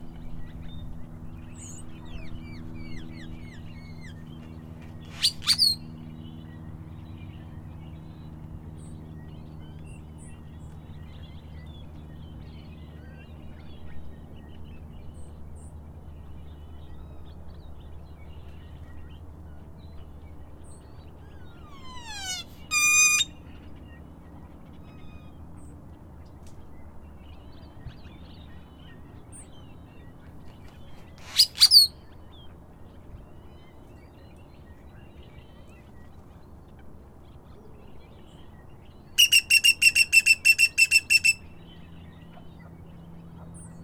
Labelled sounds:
Great-tailed Grackle (Quiscalus mexicanus)
- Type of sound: song